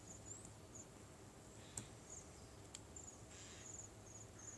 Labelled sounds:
Eurasian Jay (Garrulus glandarius)
- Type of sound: call
- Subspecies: glandarius
- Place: Katowice Voivodeship (near Katowice), Katowice, Województwo Śląskie, Poland
- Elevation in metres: 280
- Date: 2023-12-07 13:54